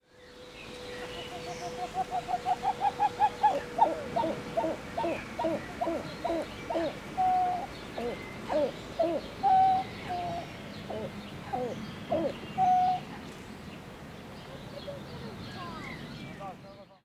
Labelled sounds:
Pied-billed Grebe (Podilymbus podiceps)
- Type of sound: song
- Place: Azores, Portugal
- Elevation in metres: 260
- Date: 2015-07-06 16:30